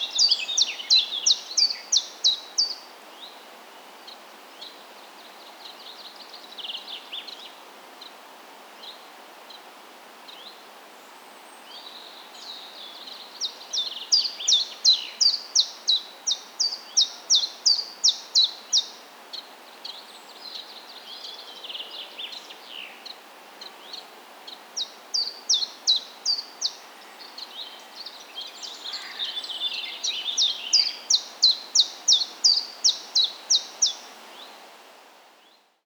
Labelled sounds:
Common Chiffchaff (Phylloscopus collybita)
- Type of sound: song